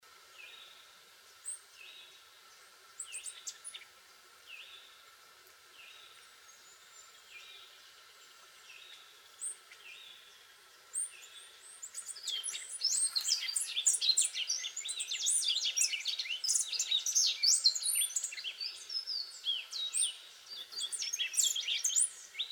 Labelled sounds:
Pale-naped Brushfinch (Atlapetes pallidinucha)
- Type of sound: song
- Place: Bogotá, Cerros orientales, Pico Águila, Senderos NE a SE de Monserrate, Colombia
- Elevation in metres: 2750
- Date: 2020-06-28 07:43